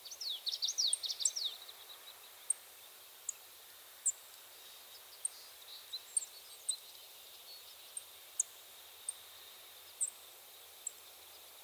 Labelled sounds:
Savannah Sparrow (Passerculus sandwichensis)